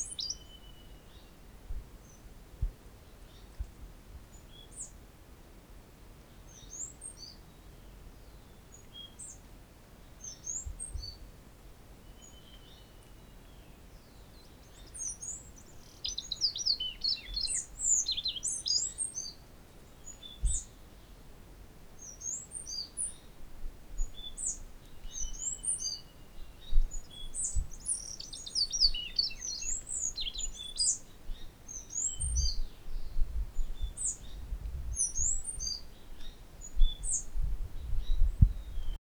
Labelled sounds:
Yellow-breasted Brushfinch (Atlapetes latinuchus)